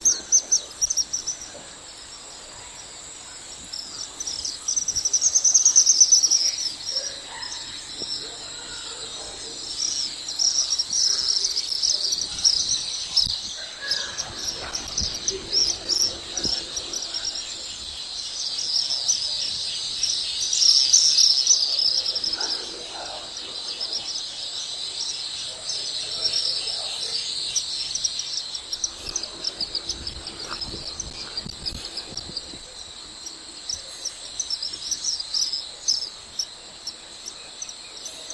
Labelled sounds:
Silver-rumped Spinetail (Rhaphidura leucopygialis)
- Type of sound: flight call
- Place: Borneo Rainforest Lodge, Danum Valley, Sabah, Borneo, Malaysia
- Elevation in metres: 170
- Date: 2015-01-15 11:00